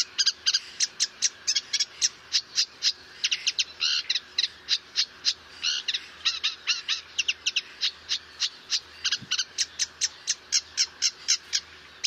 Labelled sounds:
African Reed Warbler (Acrocephalus baeticatus)
- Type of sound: song